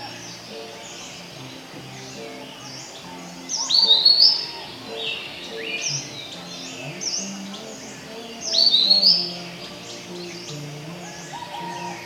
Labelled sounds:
Grey-headed Canary-flycatcher (Culicicapa ceylonensis)
- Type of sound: song